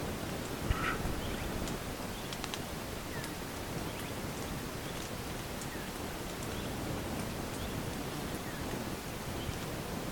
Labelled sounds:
Yellow-throated Flycatcher (Conopias parvus)
- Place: Campana scrub and adjacent forest, Colombia
- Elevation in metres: 280
- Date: 2019-08-15 12:56